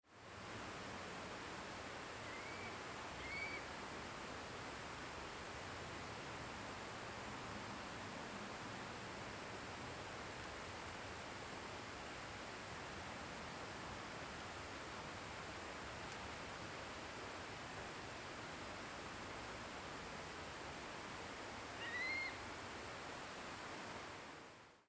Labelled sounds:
Little Grebe (Tachybaptus ruficollis)
- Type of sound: nocturnal flight call
- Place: Holmfirth, West Yorkshire, England, United Kingdom
- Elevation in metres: 150
- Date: 2022-06-14 00:40